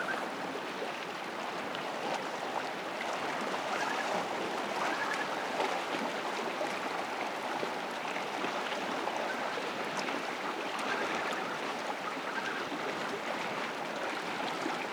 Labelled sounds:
Common Eider (Somateria mollissima)